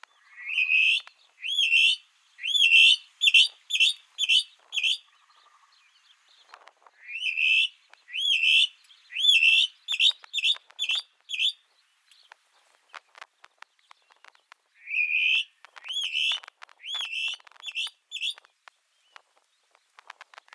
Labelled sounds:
Plumbeous Rail (Pardirallus sanguinolentus)
- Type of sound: call